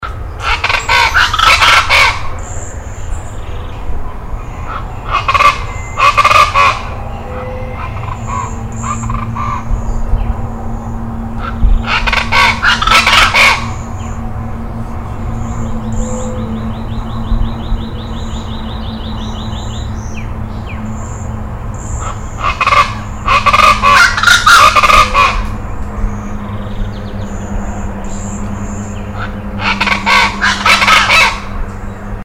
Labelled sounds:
Rufous-vented Chachalaca (Ortalis ruficauda)
- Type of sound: song
- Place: Parque Nacional Natural Macuira, Colombia
- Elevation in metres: 500
- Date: 2005-07-05 08:00